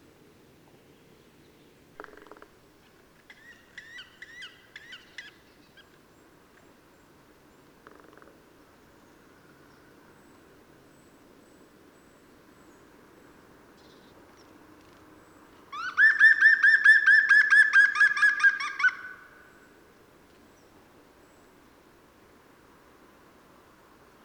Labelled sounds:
European Green Woodpecker (Picus viridis)
- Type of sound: call, drumming, song
- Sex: male
- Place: Hulta hage, Tiveden Västergötland, Sweden
- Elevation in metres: 160
- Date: 2014-03-30 09:42